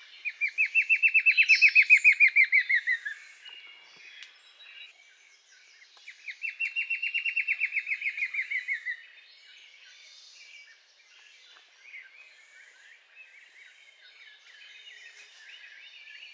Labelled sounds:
Ivory-billed Woodcreeper (Xiphorhynchus flavigaster)
- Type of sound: song